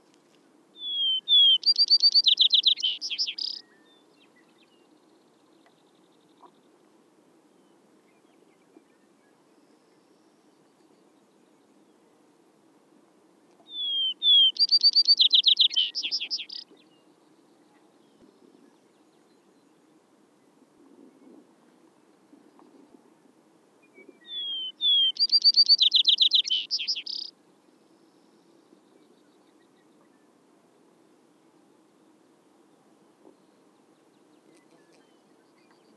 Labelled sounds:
Vesper Sparrow (Pooecetes gramineus)
- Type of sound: song